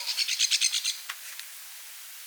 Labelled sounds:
Strickland's Woodpecker (Leuconotopicus stricklandi)
- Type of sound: call
- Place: Parque las maravillas, Ciudad de México, Mexico
- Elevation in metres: 3000
- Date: 2020-07-25 07:30